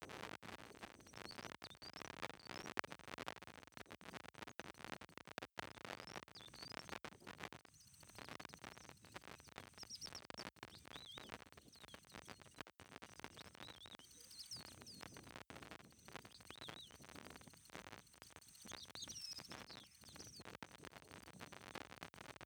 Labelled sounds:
Sykes's Lark (Galerida deva)
- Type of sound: song